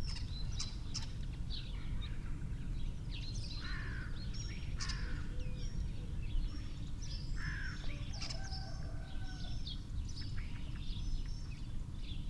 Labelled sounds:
Common Starling (Sturnus vulgaris)